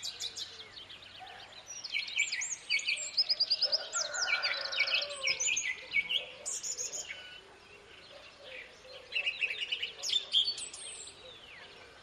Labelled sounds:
Song Thrush (Turdus philomelos)
- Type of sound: song